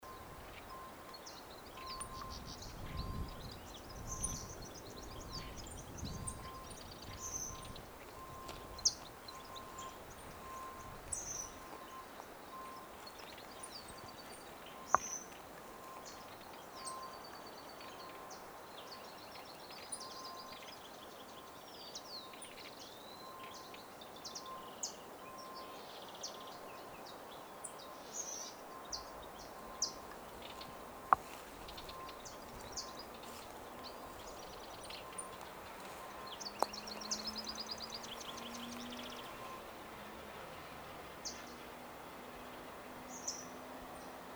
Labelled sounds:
European Goldfinch (Carduelis carduelis)
- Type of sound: song
- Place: Vivero de Miramar, Miramar, Buenos Aires, Argentina
- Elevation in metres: 3
- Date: 2010-01-28